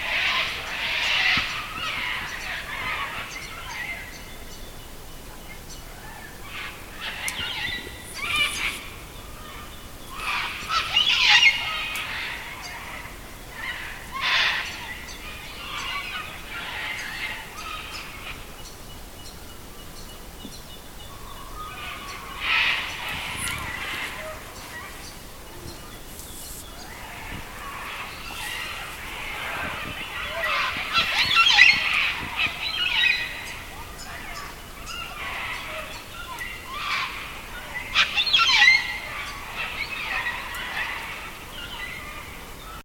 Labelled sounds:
Sulphur-crested Cockatoo (Cacatua galerita)
- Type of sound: call